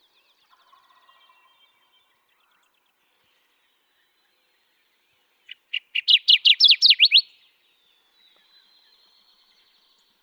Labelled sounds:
Kirtland's Warbler (Setophaga kirtlandii)
- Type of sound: song